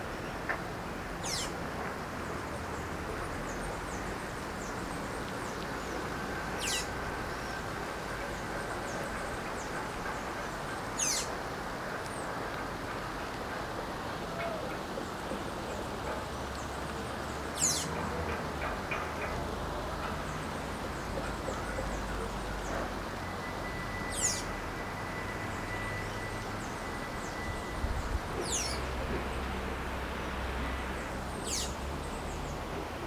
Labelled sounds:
Blue-grey Tanager (Thraupis episcopus)
- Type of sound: call